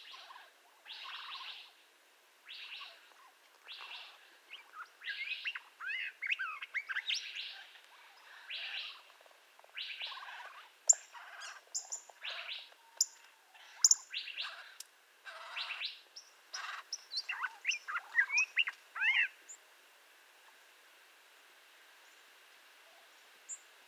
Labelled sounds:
Curve-billed Thrasher (Toxostoma curvirostre)